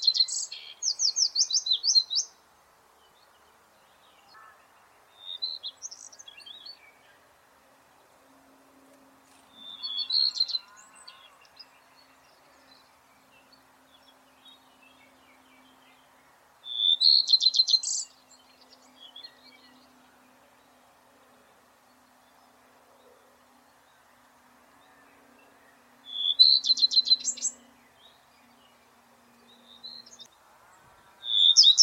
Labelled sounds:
Common Redstart (Phoenicurus phoenicurus)
- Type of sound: song